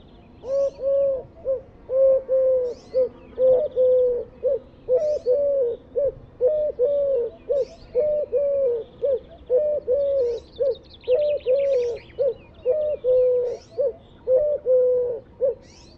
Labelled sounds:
Eurasian Collared Dove (Streptopelia decaocto)
- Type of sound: song
- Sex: male
- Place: Arboussols, Pyrénées-Orientales, Occitanie, France
- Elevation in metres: 600
- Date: 2021-03-28 09:12